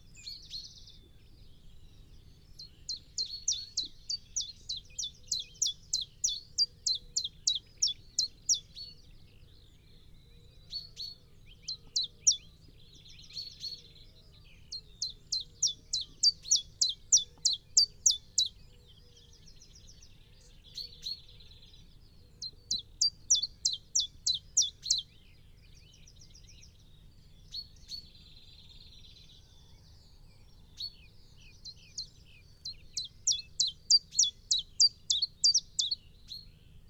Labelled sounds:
Common Chiffchaff (Phylloscopus collybita)
- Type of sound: song
- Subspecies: collybita
- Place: Ryedale District (near West Lutton), North Yorkshire, England, United Kingdom
- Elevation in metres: 110
- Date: 2023-05-29 07:54